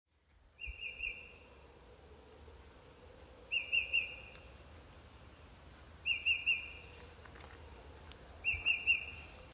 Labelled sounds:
Green Shrike-Vireo (Vireolanius pulchellus)
- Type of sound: call
- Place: Pipeline road, Panama
- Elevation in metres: 50
- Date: 2021-12-28 07:30